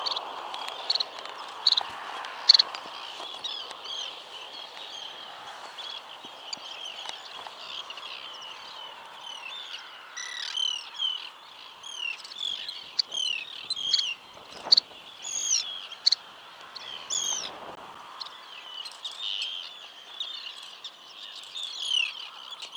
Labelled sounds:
Red-necked Phalarope (Phalaropus lobatus)
- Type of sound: flight call
- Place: Rif, Iceland
- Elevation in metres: 10
- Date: 2018-07-17 18:00